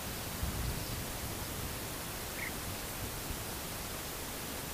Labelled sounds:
European Bee-eater (Merops apiaster)
- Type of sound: flight call, nocturnal flight call
- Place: Lakonia, Peloponnese Region, Decentralized Administration of Peloponnese, Western Greece and the Ionian, Greece
- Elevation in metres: 140
- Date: 2023-05-09 06:20